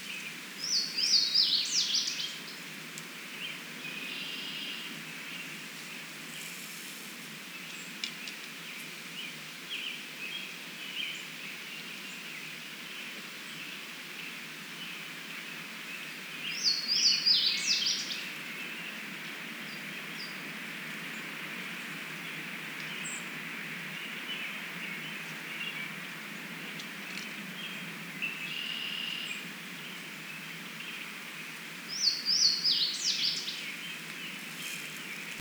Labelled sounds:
Louisiana Waterthrush (Parkesia motacilla)